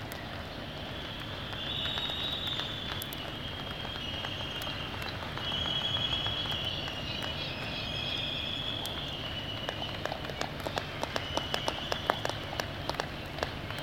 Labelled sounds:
Laysan Albatross (Phoebastria immutabilis)